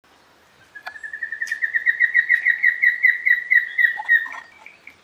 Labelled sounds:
Buff-throated Woodcreeper (Xiphorhynchus guttatus)
- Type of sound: song
- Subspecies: guttatoides
- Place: Samambaia - UFG, Brazil
- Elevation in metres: 750
- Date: 2017-08-10 10:15